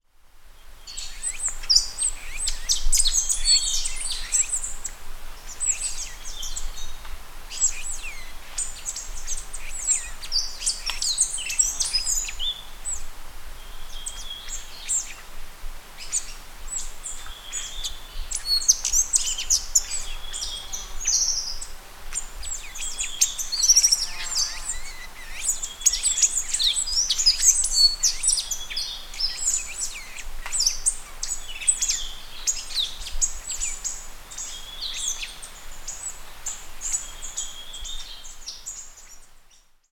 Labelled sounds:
Red-hooded Tanager (Piranga rubriceps)
- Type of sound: song
- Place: La Mesenia, Colombia
- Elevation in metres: 2600